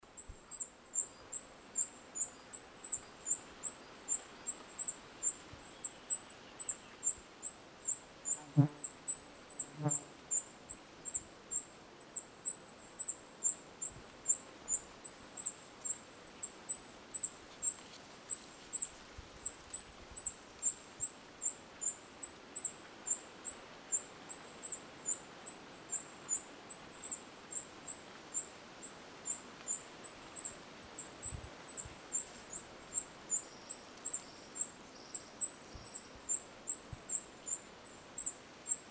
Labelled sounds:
Grey-chinned Hermit (Phaethornis griseogularis)
- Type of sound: song
- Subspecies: porcullae
- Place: El Caucho Biological Station, Tumbes, Peru
- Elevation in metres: 600
- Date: 2009-06-11 09:40
- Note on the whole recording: Natural song from a third individual (unseen, probably about 1m from ground) singing in brush at edge of grassy clearing